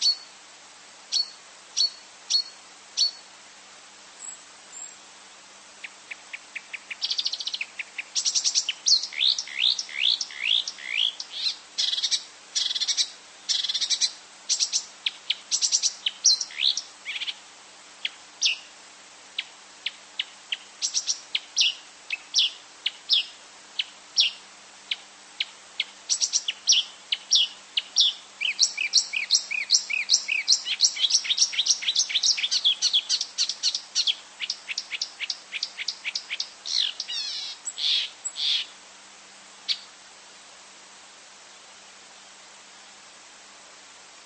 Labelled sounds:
Marsh Warbler (Acrocephalus palustris)
- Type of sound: song